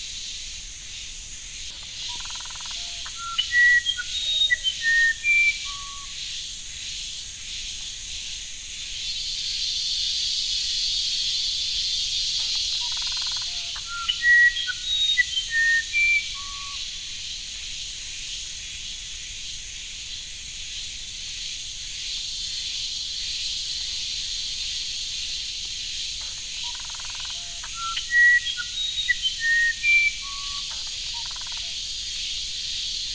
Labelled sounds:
Musician Wren (Cyphorhinus arada)
- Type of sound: song